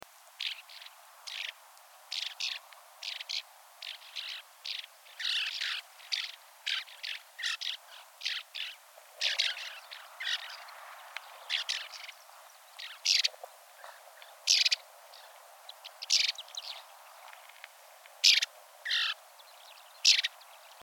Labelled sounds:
Mediterranean Short-toed Lark (Alaudala rufescens)
- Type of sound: call
- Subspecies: rufescens
- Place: Parque Natural Jandía (near Pájara), Las Palmas, Canary Islands, Spain
- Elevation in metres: 70
- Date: 2012-02-23 09:52
- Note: Highpass 300Hz, volume up